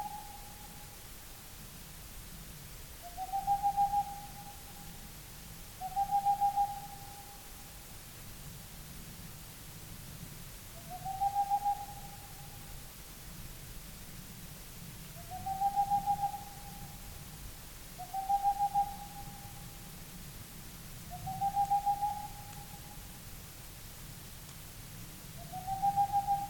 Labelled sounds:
Boreal Owl (Aegolius funereus)
- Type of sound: song